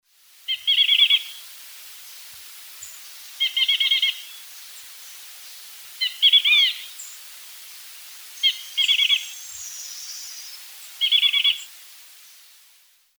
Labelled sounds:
Chestnut-breasted Chlorophonia (Chlorophonia pyrrhophrys)
- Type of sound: call, song
- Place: Napo: 'Cabañas San Isidro', 1-2 km SW Cosanga, Ecuador
- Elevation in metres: 2100